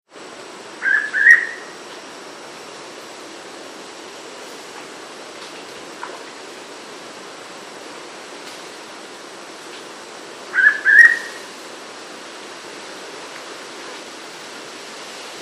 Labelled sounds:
Hooded Pitta (Pitta sordida)
- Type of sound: song
- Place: Senapang Island, near Salawati Island, Papua Barat, Indonesia
- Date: 2009-07-26